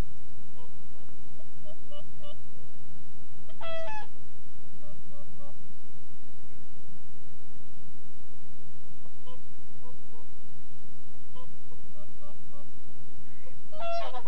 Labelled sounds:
Whooper Swan (Cygnus cygnus)
- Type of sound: nocturnal flight call